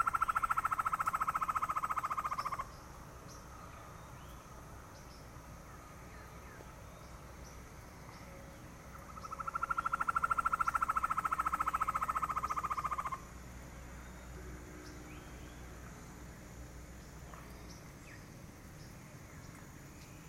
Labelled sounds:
Masked Antpitta (Hylopezus auricularis)
- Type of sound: song